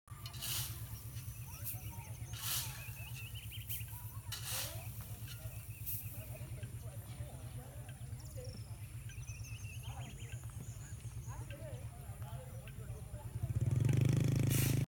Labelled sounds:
Whistling Cisticola (Cisticola lateralis)
- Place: Mango, Makoua, Cuvette, Congo (Brazzaville)
- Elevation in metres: 320
- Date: 2016-11-10 15:00
- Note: Equator at Makoua, Congo: I stood on the bridge to sightsee at the equator. A worker shovelled crushed rock below the bridge. Children played nearby in the river. Some 20 swallows flew over the river and below the bridge. Then I filmed a short video. The audio was extracted from it with the Switch app. Habitat: Likouala River with the city along the south shore. On the north side of the RN 2 highway bridge, a tropical forest stood along its shore. The weather was perfect. Sunshine and calm winds. James Bradley recognized the song bird for me. Thank you, James!